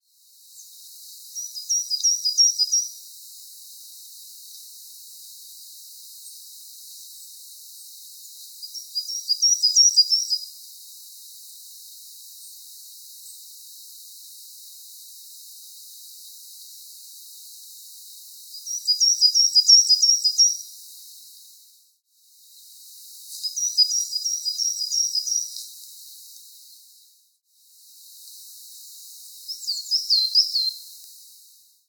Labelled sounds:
Coal Tit (Periparus ater)
- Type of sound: song
- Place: Riesewohld, Dithmarschen, Schleswig-Holstein, Germany
- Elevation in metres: 40
- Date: 2013-03-05 15:35
- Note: In some spruces within a mixed forest. When hearing the last part of the song it becomes clear that it was Periparus ater